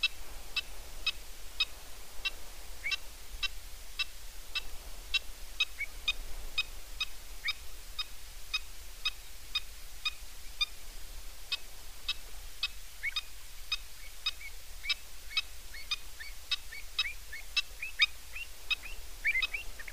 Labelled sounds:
Black-winged Stilt (Himantopus himantopus)
- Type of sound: call